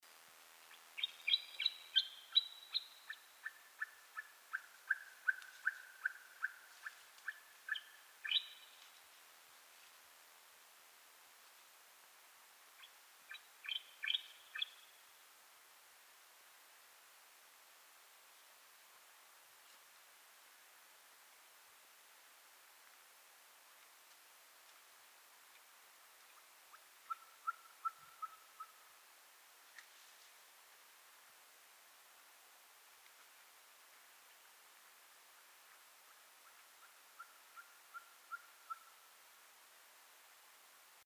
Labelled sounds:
Ferruginous Pygmy Owl (Glaucidium brasilianum)
- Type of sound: call
- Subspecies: cactorum
- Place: Palo Injerto, Reserva Monte Mojino, Álamos, Sonora, Mexico
- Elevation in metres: 400
- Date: 2014-12-15 06:25